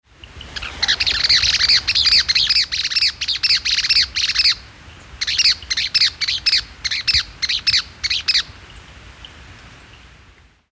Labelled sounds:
Rufous-breasted Chat-Tyrant (Ochthoeca rufipectoralis)
- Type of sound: call
- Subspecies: obfuscata
- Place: Azuay: Cañayacu 7 km NNE Chaucha, Ecuador
- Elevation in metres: 3100
- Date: 1995-02-09 07:10